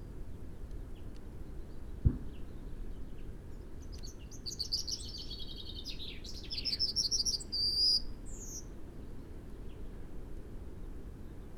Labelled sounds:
Yellowhammer (Emberiza citrinella)
- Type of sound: song